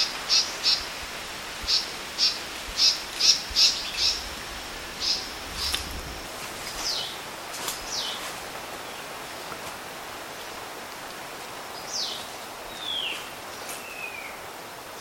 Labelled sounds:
Tanimbar Monarch (Carterornis castus)